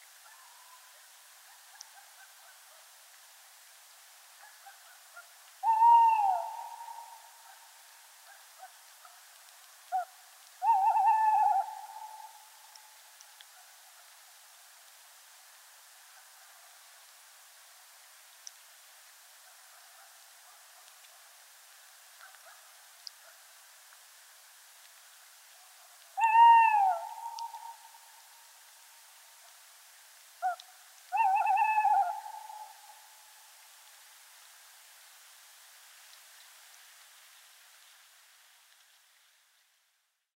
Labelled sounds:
Tawny Owl (Strix aluco)
- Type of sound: song